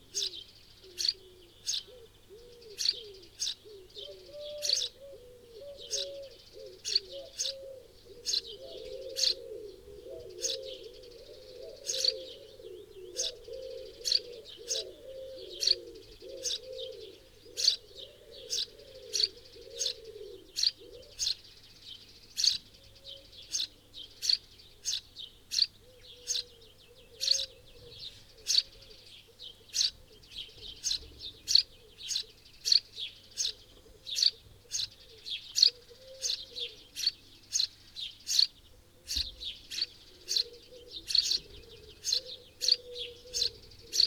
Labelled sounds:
Eurasian Tree Sparrow (Passer montanus)
- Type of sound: call